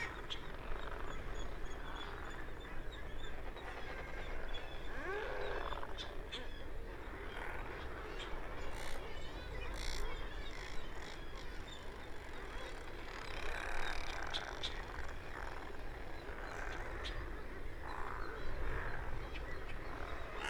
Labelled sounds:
Razorbill (Alca torda)
- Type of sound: call